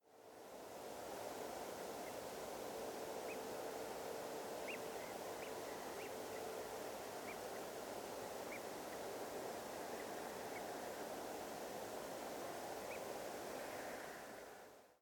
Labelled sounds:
Eurasian Wigeon (Mareca penelope)
- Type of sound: nocturnal flight call
- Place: Tarnos, Landes, Nouvelle-Aquitaine, France
- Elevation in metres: 40
- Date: 2020-03-28 23:40
- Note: Filters used : high pass filter : 1000 kHz - 12 dB, amplify : 10dB, fade in, fade out